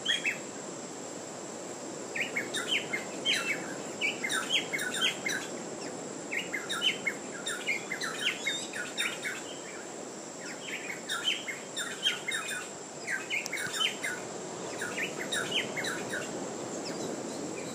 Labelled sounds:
Polynesian Wattled Honeyeater (Foulehaio carunculatus)